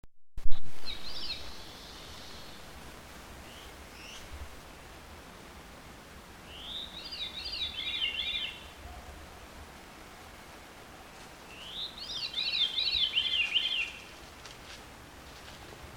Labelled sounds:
Veery (Catharus fuscescens)
- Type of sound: call
- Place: Bolton Notch State Park, Tolland County, Connecticut, United States
- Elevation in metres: 200
- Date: 2022-06-08 05:30